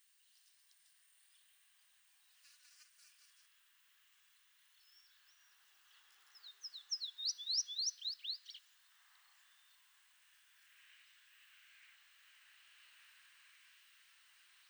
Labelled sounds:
Cinnamon-rumped Seedeater (Sporophila torqueola)
- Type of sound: song